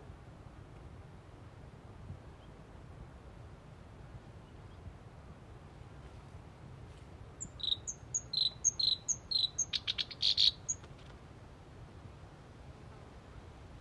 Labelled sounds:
Black-browed Reed Warbler (Acrocephalus bistrigiceps)
- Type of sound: song